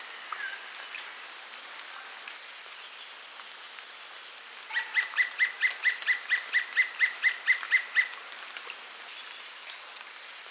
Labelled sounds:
Northern White-fringed Antwren (Formicivora intermedia)
- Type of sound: song